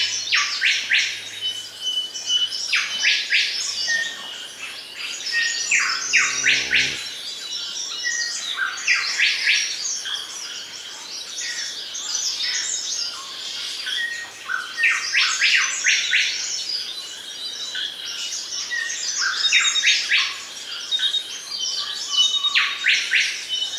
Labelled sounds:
Hooded Whistler (Pachycephala implicata)
- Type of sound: song